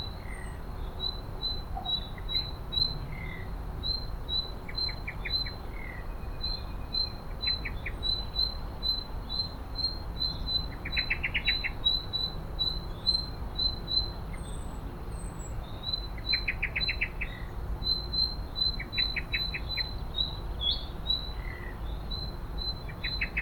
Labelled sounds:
Common Nightingale (Luscinia megarhynchos)